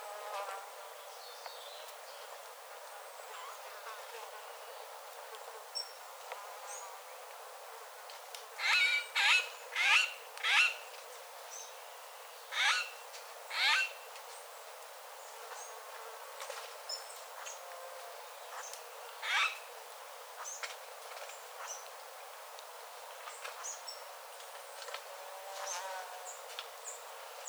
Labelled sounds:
Southern Mountain Cacique (Cacicus chrysonotus)
- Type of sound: call